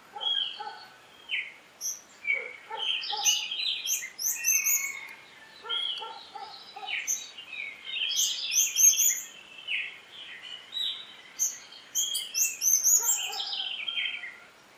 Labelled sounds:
Crowned Slaty Flycatcher (Griseotyrannus aurantioatrocristatus)
- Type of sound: song